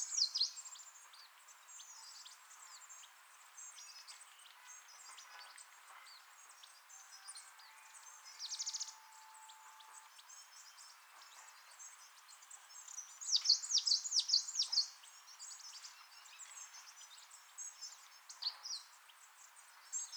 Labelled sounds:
Blyth's Leaf Warbler (Phylloscopus reguloides)